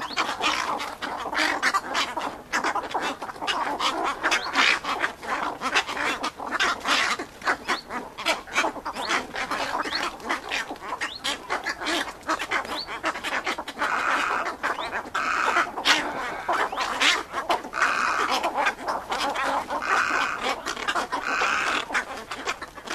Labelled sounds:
Western Cattle Egret (Bubulcus ibis)
- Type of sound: call